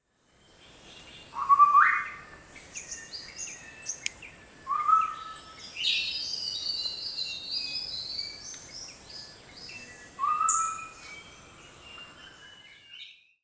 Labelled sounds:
Sunda Scimitar Babbler (Pomatorhinus bornensis)
- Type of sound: call, song
- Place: Kubah National Park, near Kuching, Sarawak, Malaysia
- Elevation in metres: 280
- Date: 2015-07-17 07:30